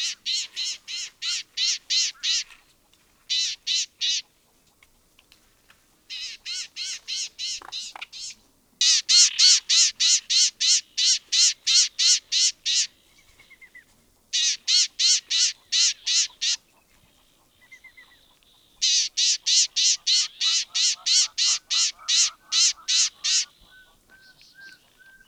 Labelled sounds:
Eastern Violet-backed Sunbird (Anthreptes orientalis)
- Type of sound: call